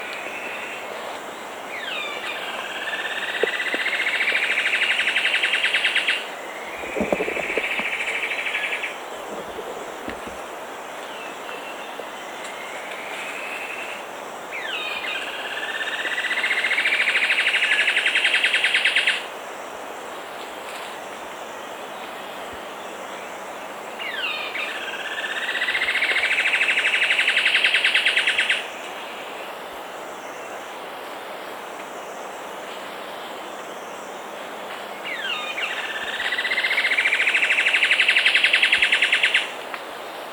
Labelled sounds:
Common Paradise Kingfisher (Tanysiptera galatea)
- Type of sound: song
- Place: Kali Batu Putih, Halmahera, Indonesia
- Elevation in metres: 90
- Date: 1997-07-31
- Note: Filtered out some high and low-frequency noise